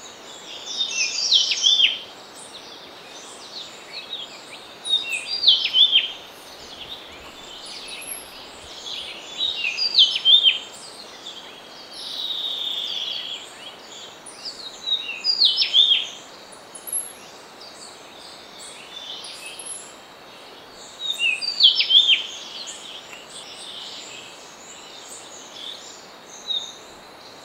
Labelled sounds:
Rufous-breasted Wren (Pheugopedius rutilus)